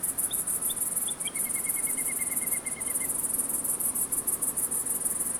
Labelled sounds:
Little Grebe (Tachybaptus ruficollis)
- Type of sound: nocturnal flight call
- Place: Chassey, Côte-d'Or, Bourgogne-Franche-Comté, France
- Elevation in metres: 320
- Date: 2022-07-04 23:54